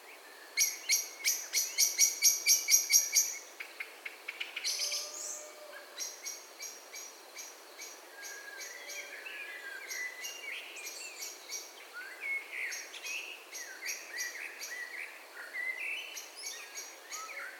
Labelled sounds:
Common Blackbird (Turdus merula)